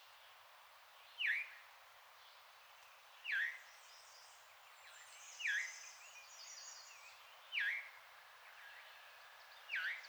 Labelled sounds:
Veery (Catharus fuscescens)
- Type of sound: call